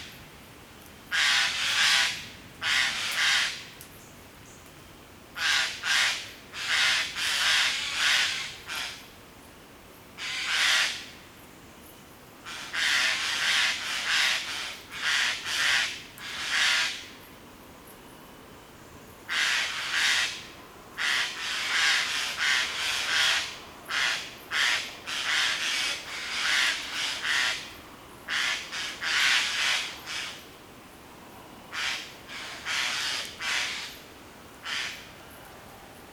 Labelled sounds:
Eurasian Jay (Garrulus glandarius)
- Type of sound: call